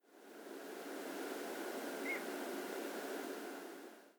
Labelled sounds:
Little Bittern (Ixobrychus minutus)
- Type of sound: flight call
- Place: Tychy Hetmańska (near Tychy), Tychy, śląskie, Poland
- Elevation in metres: 260
- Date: 2019-08-27 03:10